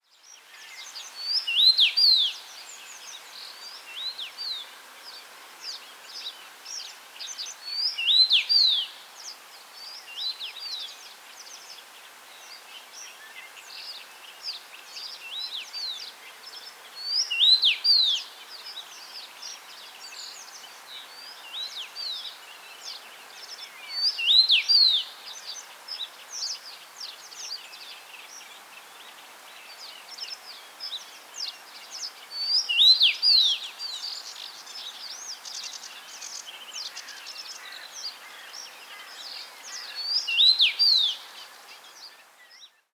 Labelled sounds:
Common Rosefinch (Carpodacus erythrinus)
- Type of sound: song
- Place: Gmina Pszczyna, Pszczyna County, Silesian Voivodeship, Poland
- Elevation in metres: 240
- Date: 2019-07-05 09:18
- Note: River valley with fish ponds and other water reservoirs, high pass filter 2100 Hz 24 dB, ZOOM H1n